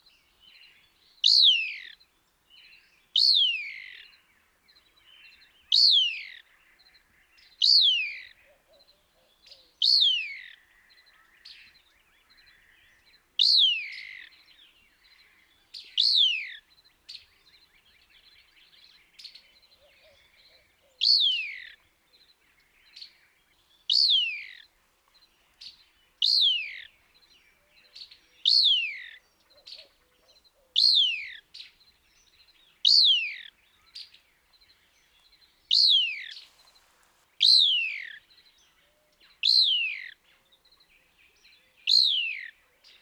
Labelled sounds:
Couch's Kingbird (Tyrannus couchii)
- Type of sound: call